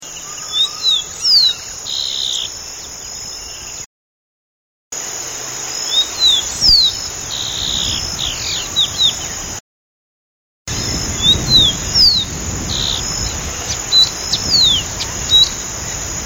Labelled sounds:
Tawny-bellied Seedeater (Sporophila hypoxantha)
- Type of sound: song
- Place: Near Trinidad, along the road to Santa Cruz, Beni, Bolivia
- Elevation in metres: 125
- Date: 1997-02-19 8:30
- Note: Certainty: 95%. At the end of the recording I say to my recorder: .. little brown Seedeater. Yellowish brown. Quite a bright bird